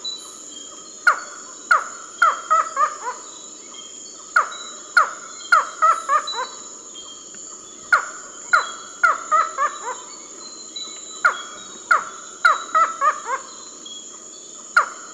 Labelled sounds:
Cryptic Forest Falcon (Micrastur mintoni)
- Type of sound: complex song